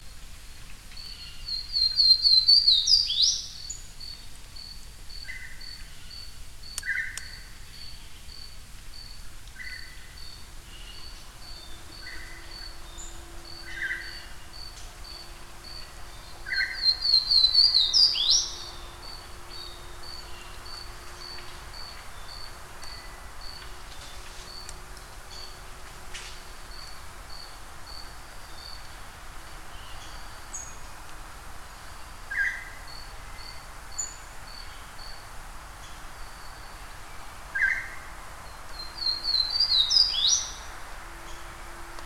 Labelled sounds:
Fan-tailed Warbler (Basileuterus lachrymosus)
- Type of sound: song
- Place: Barranca el Choncho, Jalisco, Mexico
- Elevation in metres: 200
- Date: 2002-03-29 06:00
- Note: ID certainty 100%. (Archiv. tape 143 side B track 19 seq. A)